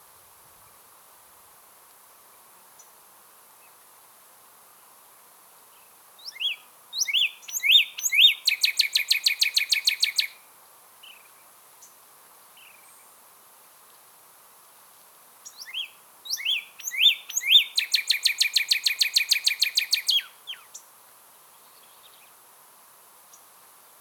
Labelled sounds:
Northern Cardinal (Cardinalis cardinalis)
- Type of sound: song